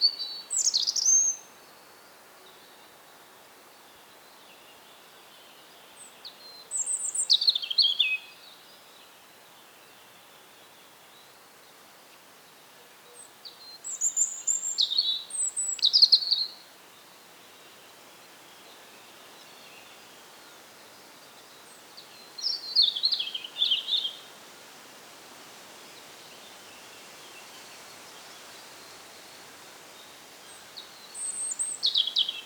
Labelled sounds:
European Robin (Erithacus rubecula)
- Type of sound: song